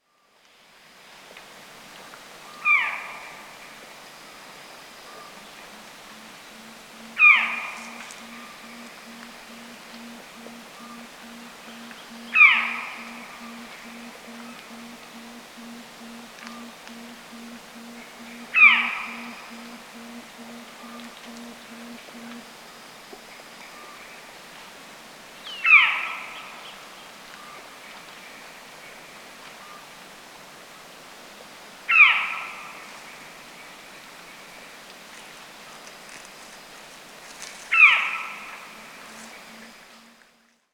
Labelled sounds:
Australian Owlet-nightjar (Aegotheles cristatus)
- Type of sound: call
- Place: Dharug National Park (near Gunderman), New South Wales, Australia
- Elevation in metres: 220
- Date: 2013-10-22 02:00